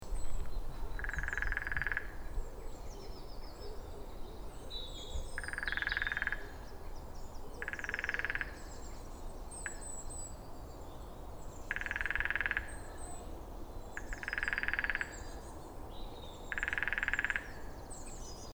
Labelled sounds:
Lesser Spotted Woodpecker (Dryobates minor)
- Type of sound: drumming
- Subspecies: comminutus
- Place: Great Britain, Nottinghamshire, England, United Kingdom
- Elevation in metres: 70
- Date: 2020-03-02 08:00